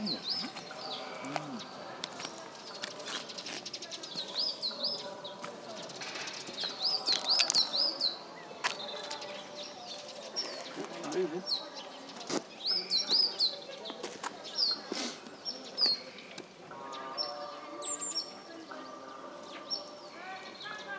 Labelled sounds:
Japanese Tit (Parus minor)
- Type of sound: call
- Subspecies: minor
- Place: Xuanzhong Si (Temple), Jiaocheng, Shanxi Province, China
- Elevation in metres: 1000
- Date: 2017-05-15 11:30